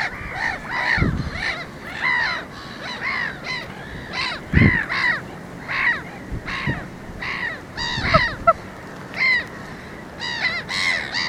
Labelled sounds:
Black-headed Gull (Chroicocephalus ridibundus)
- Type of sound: call